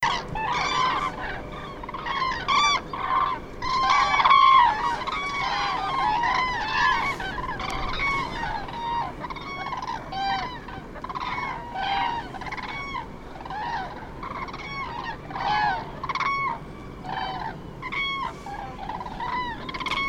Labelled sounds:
Common Crane (Grus grus)
- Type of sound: call, flight call
- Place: Munkahusviken, Karlshamn, Blekinge län, Sweden
- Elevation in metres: 0
- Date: 2024-03-14 10:15
- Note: Crane coming in the fog just over the head. Springtime is on!